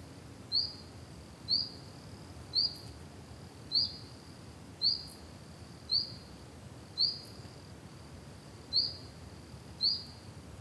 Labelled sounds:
Common Chiffchaff (Phylloscopus collybita)